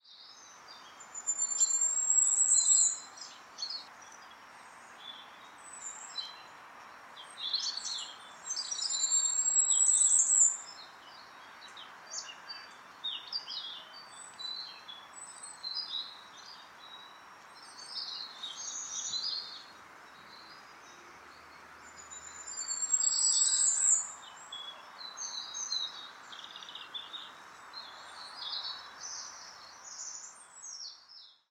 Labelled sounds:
Common Firecrest (Regulus ignicapilla)
- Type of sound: song
- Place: Convento Franciscano de Montariol, São Victor, Braga, Portugal
- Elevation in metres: 260
- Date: 2024-02-14 10:23